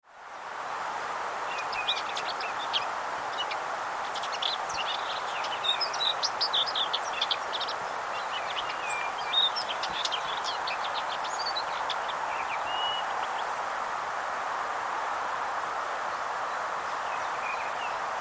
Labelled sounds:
Lesser Whitethroat (Curruca curruca)
- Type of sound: song, subsong
- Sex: male
- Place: Wanstead - Ilford, Greater London, United Kingdom
- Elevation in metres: 10
- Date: 2009-04-19 09:40